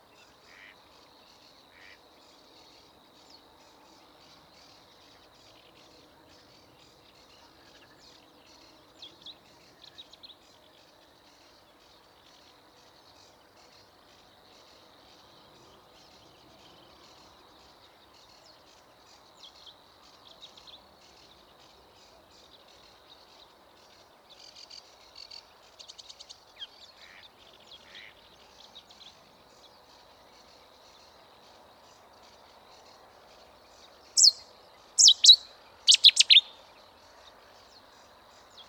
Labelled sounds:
Cetti's Warbler (Cettia cetti)
- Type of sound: song